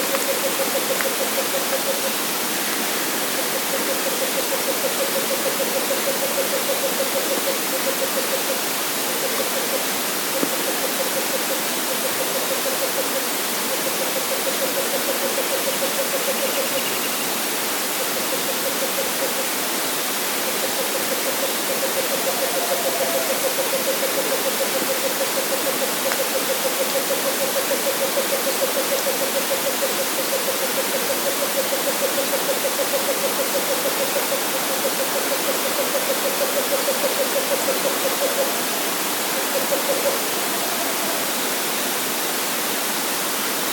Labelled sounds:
Western Screech Owl (Megascops kennicottii)
- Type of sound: call
- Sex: female, male
- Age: adult
- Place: Rubio Canyon, Altadena, San Gabriel Mountains, Los Angeles County, California, United States
- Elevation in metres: 550
- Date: 2020-03-30 19:31
- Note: Long, monotonous male calls that do not accelerate. Somewhat like a bouncing ball call without the acceleration at the end. Shortly after obtaining this recording, I heard female solicitation calls and simultaneous, rapid male bouncing ball calls, so these sounds were probably part of courtship prior to mating. The recording also includes some short episodes of higher-frequency female bouncing ball calls. Habitat: canyon floor with canyon live oak, California bay, and chaparral. The time was about 25 minutes after local sunset. Equipment: Sony PCM-M10 recorder and a Senneiser ME67 microphone. Edits to the file trimmed at both ends and normalized to -3 dB